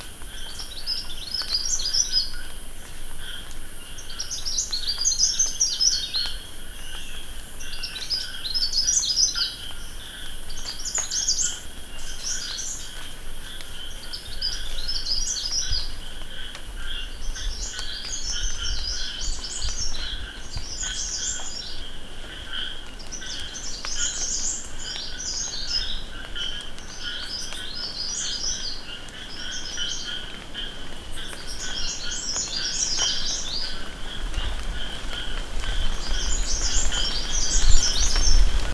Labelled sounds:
Island Leaf Warbler (Phylloscopus poliocephalus)
- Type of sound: song